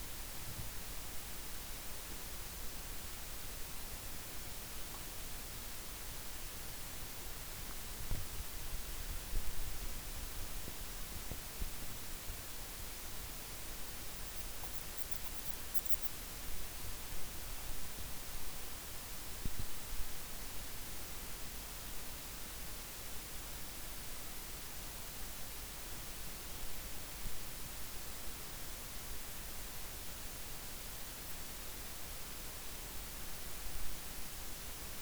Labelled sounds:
Odontura stenoxypha